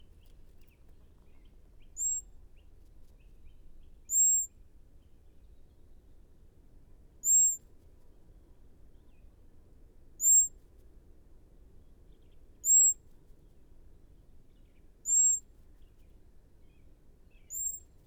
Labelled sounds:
Common Blackbird (Turdus merula)
- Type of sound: call
- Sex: male
- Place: Ryedale District (near Helperthorpe), North Yorkshire, England, United Kingdom
- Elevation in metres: 80
- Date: 2016-01-24 07:30
- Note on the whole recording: Blackbird call ... not filtered ... parabolic ... high pitched call